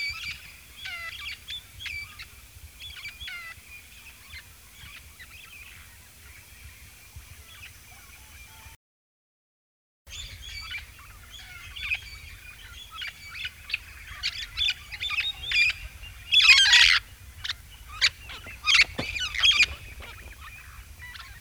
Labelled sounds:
Red-lored Amazon (Amazona autumnalis)
- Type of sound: call